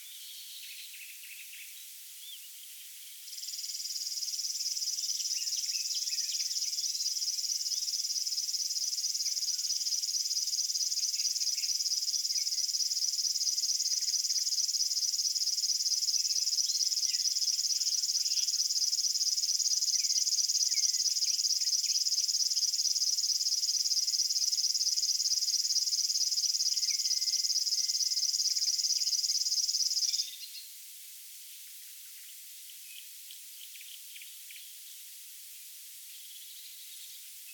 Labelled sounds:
River Warbler (Locustella fluviatilis)
- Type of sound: song
- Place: Kristianstad Municipality, Skåne län, Sweden
- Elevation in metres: 0
- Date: 2019-06-22 22:40
- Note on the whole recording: Recorded next to country road in wooded area near a small stream in agricultural landscape. Recording was trimmed, normalized to -3dB, high-pass filter was applied to remove low frequency background noise from wind turbines, and to lower volume of song from nightingale